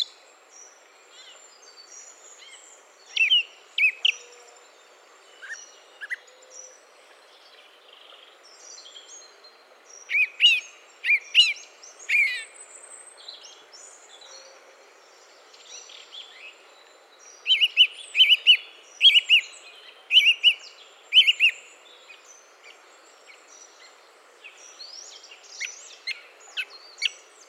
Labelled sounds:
Song Thrush (Turdus philomelos)
- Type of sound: song